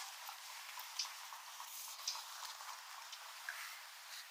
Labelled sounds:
Dusky Warbler (Phylloscopus fuscatus)
- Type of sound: call
- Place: Campagnola Emilia, Provincia di Reggio Emilia, Emilia-Romagna, Italy
- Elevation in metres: 20
- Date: 2017-10-01 08:30